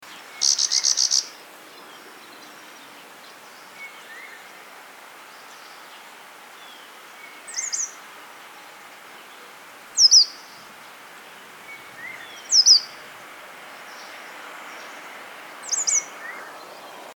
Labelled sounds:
Rufous-vented Yuhina (Yuhina occipitalis)
- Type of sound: call
- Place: Ura, Bumthang, Bhutan
- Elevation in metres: 3400
- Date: 2023-04-24 10:30
- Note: Minimal equaliser applied to reduce low frequency noise